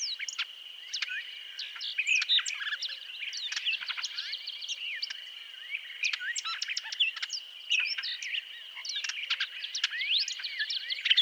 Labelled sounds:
Hooded Oriole (Icterus cucullatus)
- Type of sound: dawn song